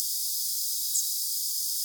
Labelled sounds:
Field Sparrow (Spizella pusilla)
- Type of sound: nocturnal flight call
- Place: Rahway, Union County, New Jersey, United States
- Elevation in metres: 10
- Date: 2021-10-15 00:00